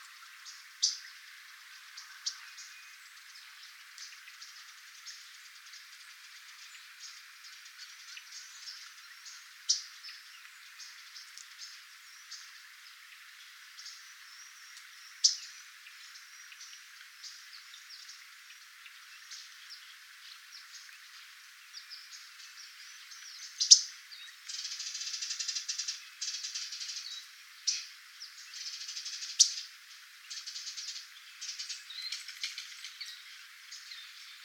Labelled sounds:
Audubon's Warbler (Setophaga auduboni)
- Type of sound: call
- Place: Mesa, Maricopa County, Arizona, United States
- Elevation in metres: 420
- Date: 2019-12-09 11:52